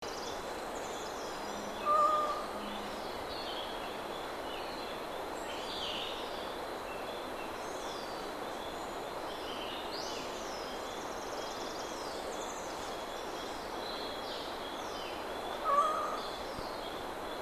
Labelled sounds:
Collared Forest Falcon (Micrastur semitorquatus)
- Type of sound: call
- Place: La Suiza (SFF Otun/Quimbaya), corregimiento La Florida, Pereira, Risaralda, Colombia
- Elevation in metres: 1950
- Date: 2010-01-30 10:00